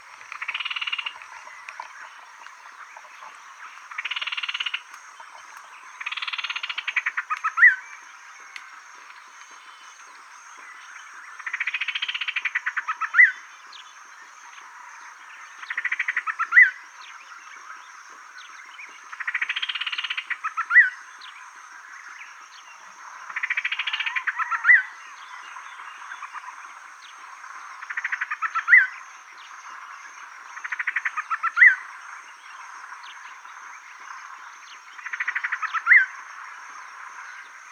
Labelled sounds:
Little Greenbul (Eurillas virens)
- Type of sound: song
- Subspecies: erythroptera
- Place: Oke-Eri/Ogbogbo, Ijebu ode, Ogun State, Nigeria
- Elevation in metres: 120
- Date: 2018-01-30 08:00
- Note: song, develop from a series of presumed alarm calls (as in beginning of this recording)